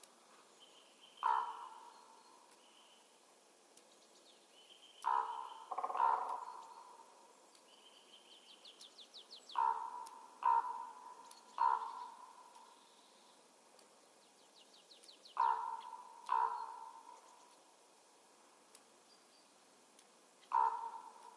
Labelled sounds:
Northern Raven (Corvus corax)
- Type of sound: call